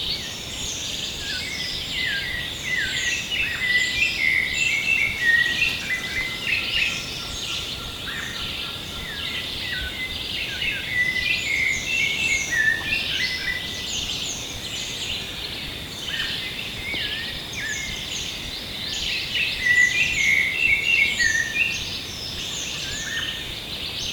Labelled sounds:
Rufous-bellied Thrush (Turdus rufiventris)
- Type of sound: song